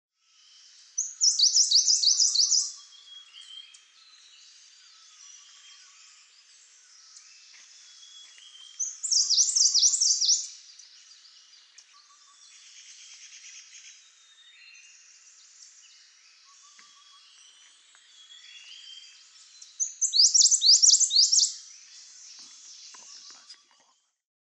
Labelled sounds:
Blyth's Leaf Warbler (Phylloscopus reguloides)
- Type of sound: song
- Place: Eagle Nest, Bompu camp area, Arrunachal Pradesh, India
- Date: 2018-04-01 08:30